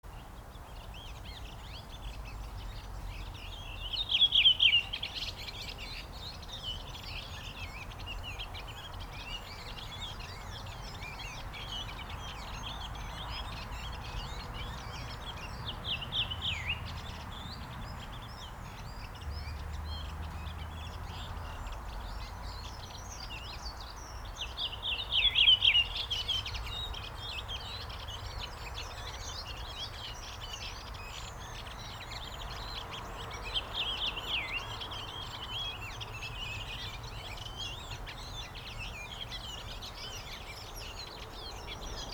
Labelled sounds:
Redwing (Turdus iliacus)
- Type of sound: song
- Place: Noyabrsk, Gorod Noyabr'sk, Yamalo-Nenetskiy, Russian Federation
- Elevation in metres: 120
- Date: 2018-05-28 07:00